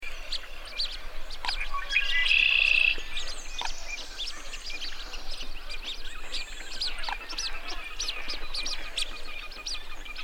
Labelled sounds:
Red-winged Blackbird (Agelaius phoeniceus)
- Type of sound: km south of Fishing Lake, SK song
- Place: Canada
- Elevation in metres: 3
- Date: 2013-05-19 06:31